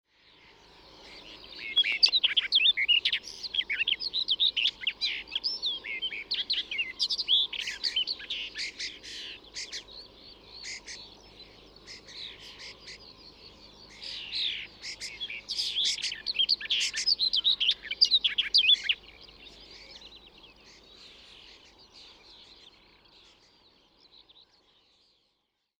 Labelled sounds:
Barred Warbler (Curruca nisoria)
- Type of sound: song
- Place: Parboäng, Öland, Sweden
- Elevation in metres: 0
- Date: 2018-05-29 06:37